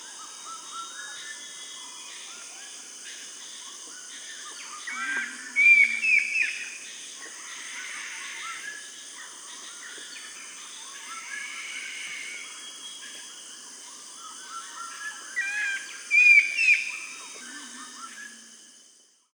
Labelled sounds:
Hook-billed Kingfisher (Melidora macrorrhina)
- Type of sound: call